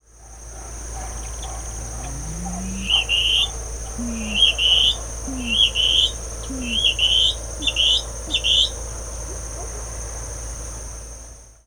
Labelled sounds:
Plumbeous Rail (Pardirallus sanguinolentus)
- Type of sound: song
- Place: Vale das Garças, Campinas, São Paulo, Brazil
- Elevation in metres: 550
- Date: 2020-04-17 16:15